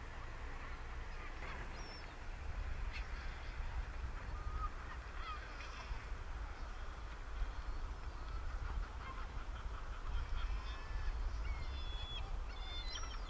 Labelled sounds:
Caspian Gull (Larus cachinnans)